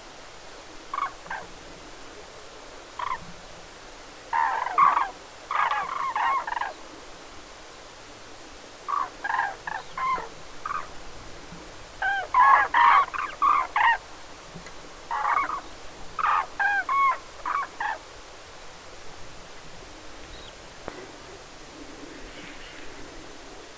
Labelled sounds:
Common Crane (Grus grus)
- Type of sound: call